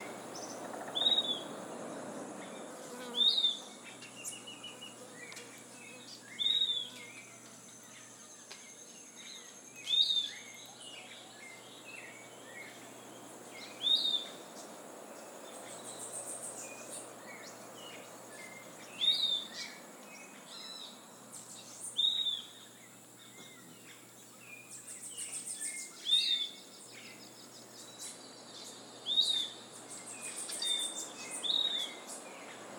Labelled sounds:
Piratic Flycatcher (Legatus leucophaius)
- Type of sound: call
- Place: Bahía Drake, Provincia de Puntarenas, Costa Rica
- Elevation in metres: 10
- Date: 2018-03-08 08:00